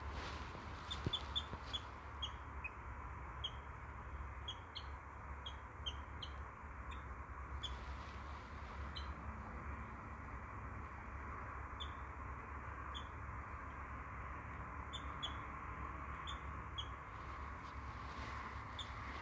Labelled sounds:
Water Rail (Rallus aquaticus)
- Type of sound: call, ké ké ké call
- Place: Leeuwarden, Leeuwarden, Friesland, Netherlands
- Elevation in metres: 0
- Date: 2021-01-02 15:43